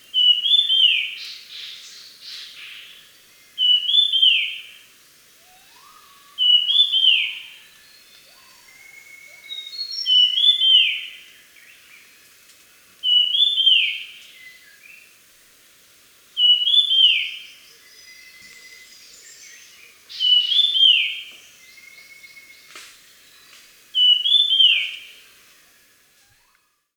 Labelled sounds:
Puff-throated Babbler (Pellorneum ruficeps)
- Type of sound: song